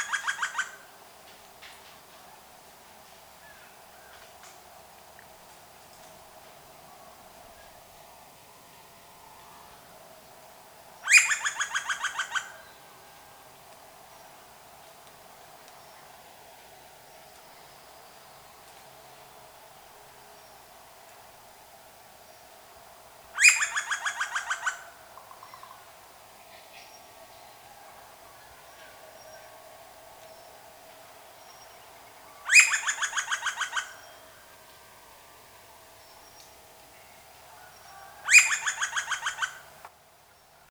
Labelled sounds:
Kaempfer's Woodpecker (Celeus obrieni)
- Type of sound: song